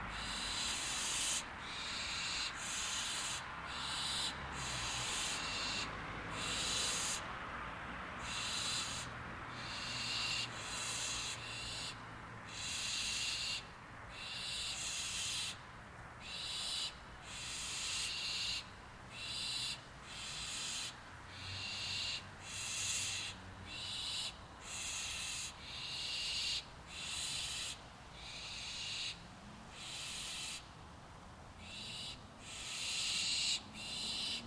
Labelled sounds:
Western Barn Owl (Tyto alba)